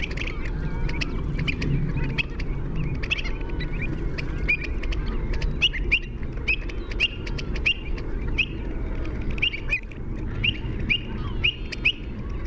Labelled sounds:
Pied Avocet (Recurvirostra avosetta)
- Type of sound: call
- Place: Suffolk Coastal District (near Gedgrave), Suffolk, England, United Kingdom
- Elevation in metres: 0
- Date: 2000-04-25
- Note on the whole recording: Avocet calls soundscape ... RSPB Havergate Island ... not filtered ... parabolic ... noisy background